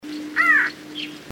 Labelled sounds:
Barred Antshrike (Thamnophilus doliatus)
- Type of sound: call
- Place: Aquidauana, MS. Fazenda Aguapé, Brazil
- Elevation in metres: 130
- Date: 2004-07-17 09:49
- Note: Rough pasture, with many low bacuri palms, beside gallery woodland along a 'bahia'